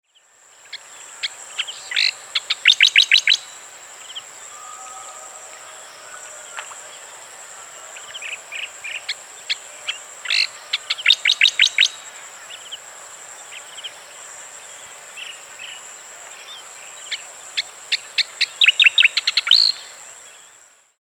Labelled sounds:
Striated Grassbird (Megalurus palustris)
- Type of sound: song
- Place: Kratie, Cambodia
- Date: 2002-03-21